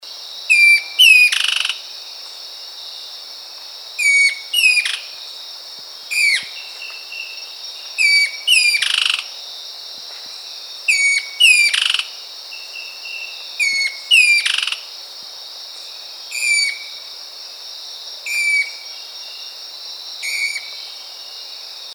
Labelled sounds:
Eastern Woodhaunter (Automolus subulatus)
- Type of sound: call, song
- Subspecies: subulatus
- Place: Pacto Sumaco road, Napo, Ecuador
- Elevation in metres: 1300
- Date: 2001-08-25 18:00
- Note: Scores for song. Response to playback of XC6013